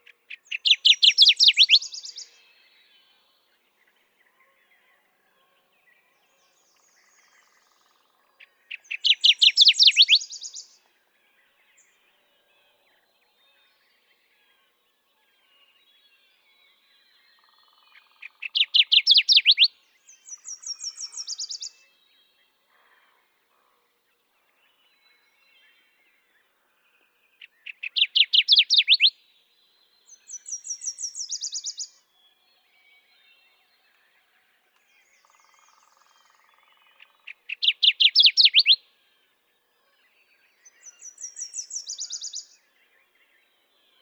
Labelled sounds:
Kirtland's Warbler (Setophaga kirtlandii)
- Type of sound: song